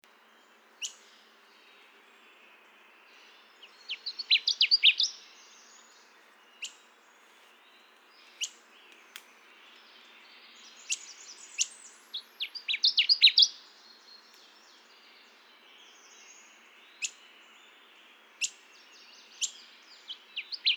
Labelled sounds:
Connecticut Warbler (Oporornis agilis)
- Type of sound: call, song, chatter
- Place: Elsen's Hill, DuPage County, Illinois, United States
- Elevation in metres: 240
- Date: 2019-05-22 05:50